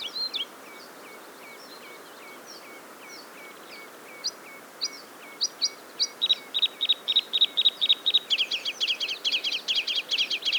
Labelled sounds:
Bluethroat (Luscinia svecica)
- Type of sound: song